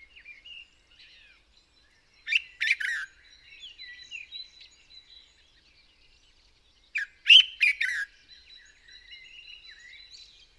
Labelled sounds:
White-spectacled Bulbul (Pycnonotus xanthopygos)
- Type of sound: song